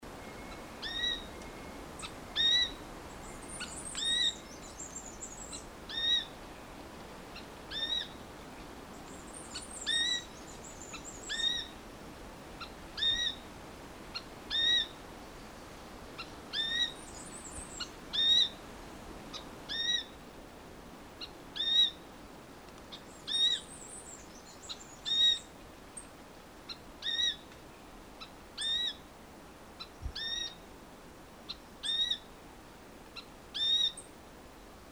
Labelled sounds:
Rufous Spinetail (Synallaxis unirufa)
- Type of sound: song
- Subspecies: unirufa
- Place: Finca Yerbabuenal (sobre Toche), canon del rio Toche, Tolima, Colombia
- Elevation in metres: 2400
- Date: 1998-10-01 09:07